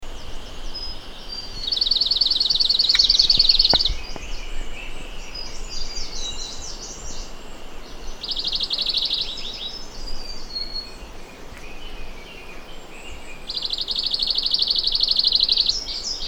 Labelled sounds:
Emei Leaf Warbler (Phylloscopus emeiensis)
- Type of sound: song
- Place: Foping Nature Reserve, Qinling Mountains, Shaanxi, China
- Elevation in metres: 1900
- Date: 2012-05-19 12:15
- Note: seen singing - in mid canopy